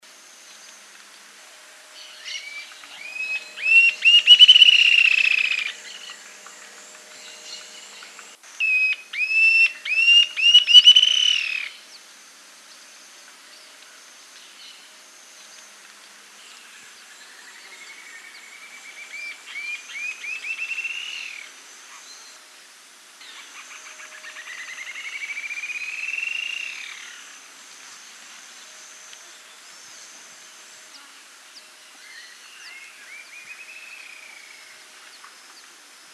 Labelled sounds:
Bluish-fronted Jacamar (Galbula cyanescens)
- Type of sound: song
- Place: Rio Purus, Santa Rosa do Purus, Acre, Brazil
- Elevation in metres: 200
- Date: 2008-08-05 11:40
- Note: DCB 626-4